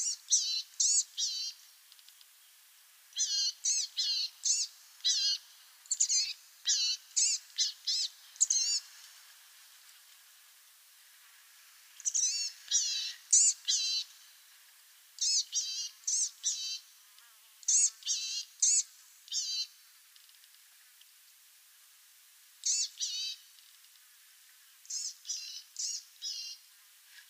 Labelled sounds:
Blue-grey Gnatcatcher (Polioptila caerulea)